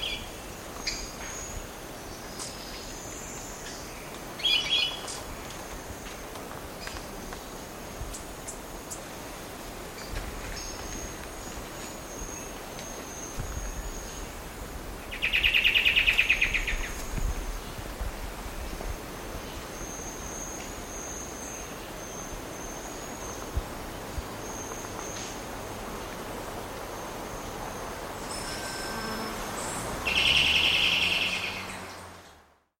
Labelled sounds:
Roraiman Antwren (Herpsilochmus roraimae)
- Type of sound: call